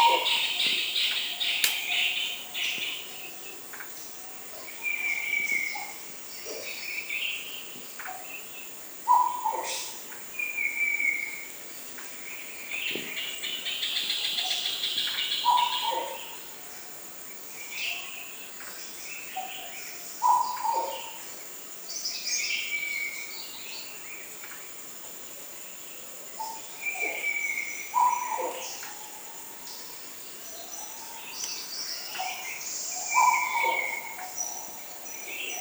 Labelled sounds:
Coral-billed Ground Cuckoo (Carpococcyx renauldi)
- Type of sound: call
- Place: eBird Hotspot: Khao Yai NP--Nong Phak Chi, Thailand
- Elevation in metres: 750
- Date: 2024-03-14 07:00